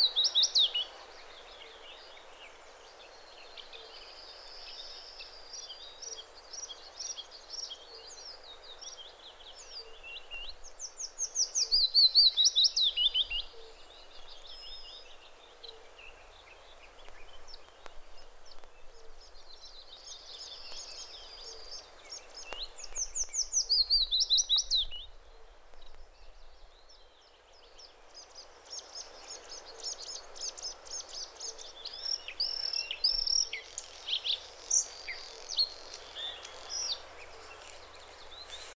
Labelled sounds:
Bluethroat (Luscinia svecica)
- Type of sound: song